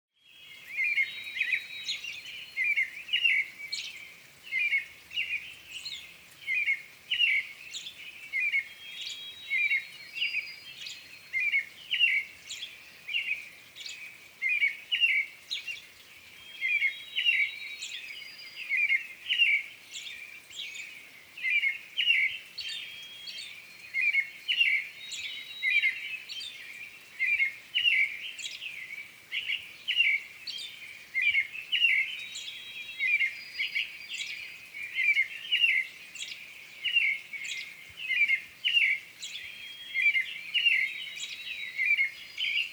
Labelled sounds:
American Robin (Turdus migratorius)
- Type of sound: song
- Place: Mt Mansfield, Vermont, United States
- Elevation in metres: 1000
- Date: 2012-05-31 04:22
- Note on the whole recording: singing pre-dawn when it just started to get a little light